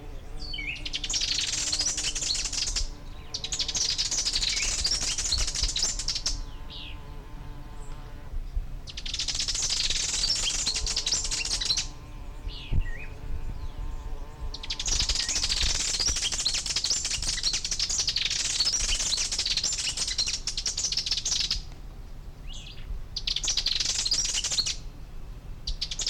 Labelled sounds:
Superciliaried Hemispingus (Thlypopsis superciliaris)